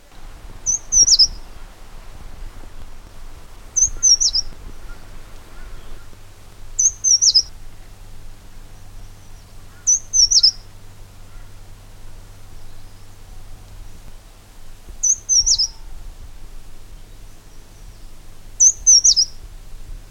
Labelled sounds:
Chestnut-headed Tesia (Cettia castaneocoronata)
- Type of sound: song
- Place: Senchal Forest, Darjeeling, West Bengal, India
- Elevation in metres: 2500
- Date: 1989-05-13 11:00
- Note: One creeping close to ground, in dense bamboo in open evergreen forest near summit